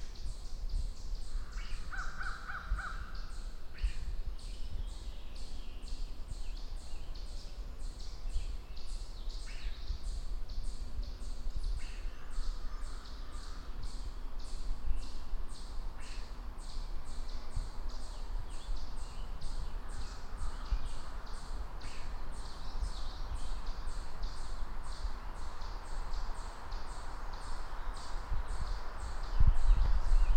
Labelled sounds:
Red-headed Woodpecker (Melanerpes erythrocephalus)
- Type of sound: call